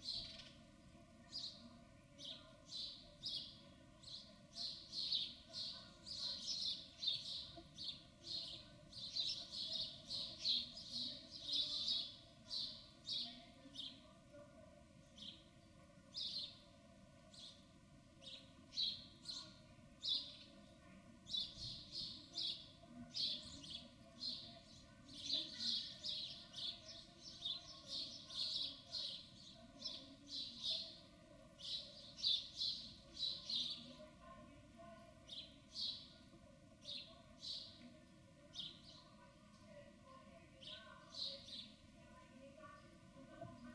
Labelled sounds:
House Sparrow (Passer domesticus)